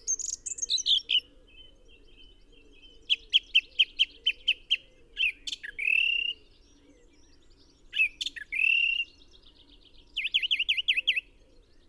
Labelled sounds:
Song Thrush (Turdus philomelos)
- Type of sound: song